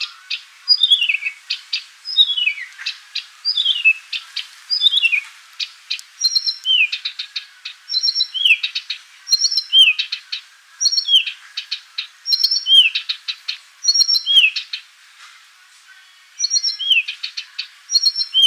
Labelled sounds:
Blyth's Reed Warbler (Acrocephalus dumetorum)
- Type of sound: song